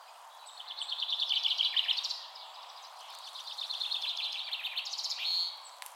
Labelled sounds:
Common Chaffinch (Fringilla coelebs)
- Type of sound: song
- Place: Drongengoedbos, Ursel, Oost-Vlaanderen, Belgium
- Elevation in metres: 20
- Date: 2023-03-18 08:30